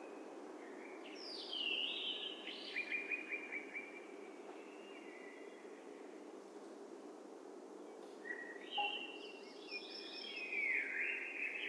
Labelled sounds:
Chinese Blackbird (Turdus mandarinus)
- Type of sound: dawn song